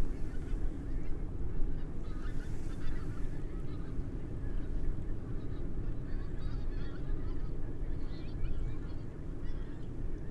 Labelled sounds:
Pink-footed Goose (Anser brachyrhynchus)